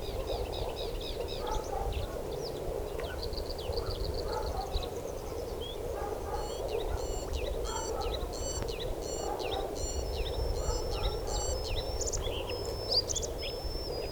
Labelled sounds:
Bluethroat (Luscinia svecica)
- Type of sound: song